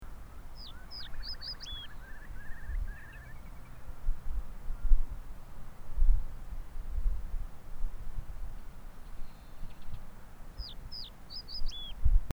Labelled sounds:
Common Reed Bunting (Emberiza schoeniclus)
- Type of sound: song
- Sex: male
- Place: Great Britain (near Warkworth), Northumberland, England, United Kingdom
- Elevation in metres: 0
- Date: 2020-08-01 06:30
- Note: Song from bird in bush in dunes